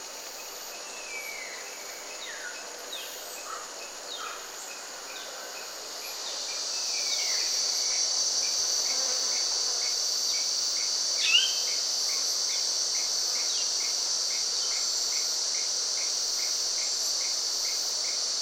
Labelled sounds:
Barred Cuckooshrike (Coracina lineata)
- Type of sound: call